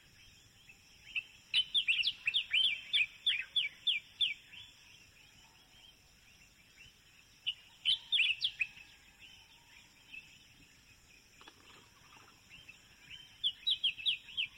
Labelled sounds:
Splendid Sunbird (Cinnyris coccinigastrus)
- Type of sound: song
- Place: Lower Hill, University of Ghana, Legon, Ghana
- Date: 1974-10-27